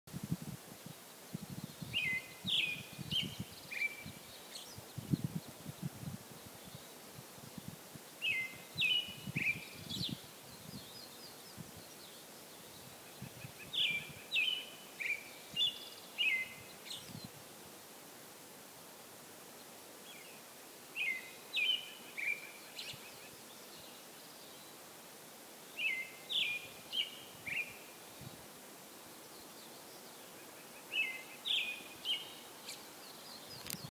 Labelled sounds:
American Robin (Turdus migratorius)
- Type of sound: song
- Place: Rose Canyon Campground, Mount Lemmon, Arizona, United States
- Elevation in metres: 2100
- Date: 2013-06-04 07:15